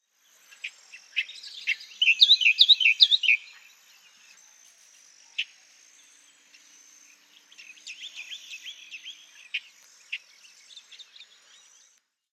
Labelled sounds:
Australian Reed Warbler (Acrocephalus australis)
- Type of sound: call, song
- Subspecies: australis
- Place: Pitt Town Lagoon, New South Wales, Australia
- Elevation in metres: 0
- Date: 2015-10-02 17:30